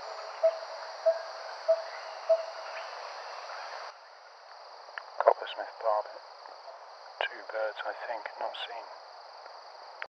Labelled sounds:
Coppersmith Barbet (Psilopogon haemacephalus)
- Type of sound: song